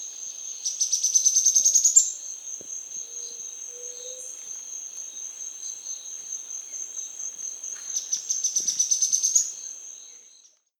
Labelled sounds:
Plain Xenops (Xenops minutus)
- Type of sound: song
- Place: Mana Dulce, Cundinamarca, Colombia
- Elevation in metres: 380
- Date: 2020-04-02 17:00